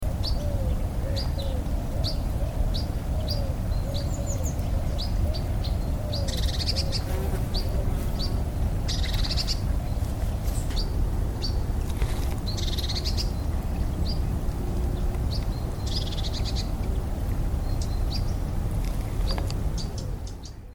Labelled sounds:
European Pied Flycatcher (Ficedula hypoleuca)
- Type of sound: call
- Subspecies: hypoleuca
- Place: La Roche-de-Glun, Drôme, France
- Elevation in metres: 110
- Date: 2012-08-19 08:00
- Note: Contact calls by 2 migrants